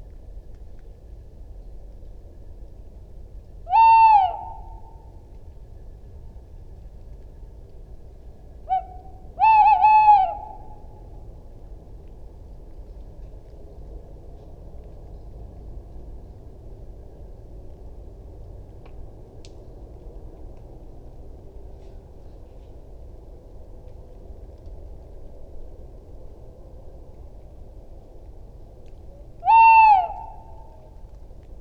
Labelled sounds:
Tawny Owl (Strix aluco)
- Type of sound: song